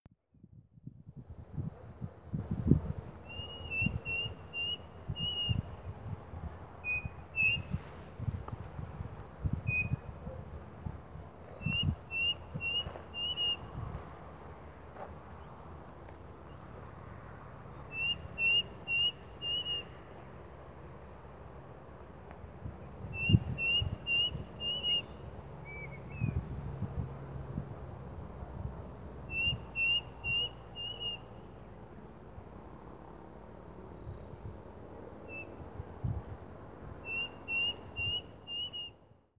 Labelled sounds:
Striped Cuckoo (Tapera naevia)
- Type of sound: song
- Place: Posadas, Capital, Misiónes, Argentina
- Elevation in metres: 90
- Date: 2016-10-27 17:00
- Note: Dos individuos vocalizando en un sector de vegetación arbustiva cercano a la Avenida Chacabuco de la Ciudad de Posadas, sector de la rivera del Arroyo Mártires